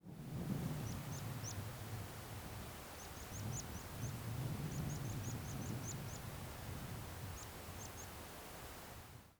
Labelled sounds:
Meadow Pipit (Anthus pratensis)
- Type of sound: flight call
- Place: Gäfner Höhe, Laterns, Vorarlberg, Austria
- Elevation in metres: 1800
- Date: 2021-10-20 13:05
- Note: mountain pass, 1790m asl, "DayMig", Teil 2